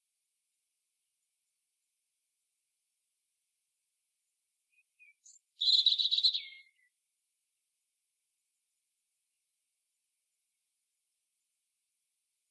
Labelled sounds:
European Robin (Erithacus rubecula)
- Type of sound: song